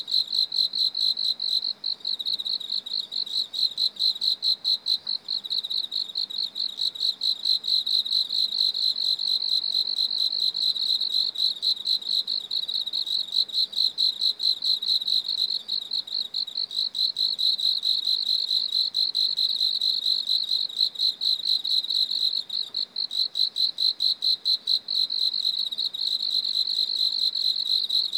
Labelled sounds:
Japanese burrowing cricket (Velarifictorus micado)
- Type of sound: calling song